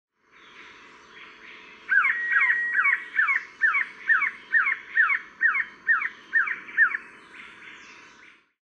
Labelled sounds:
Black-crested Antshrike (Sakesphorus canadensis)
- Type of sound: call
- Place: Peperpot, Commewijne, Suriname
- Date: 2007-03-14